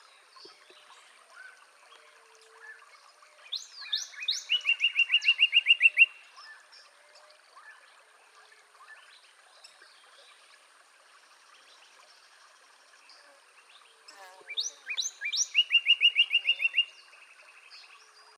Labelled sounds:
Northern Cardinal (Cardinalis cardinalis)
- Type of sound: song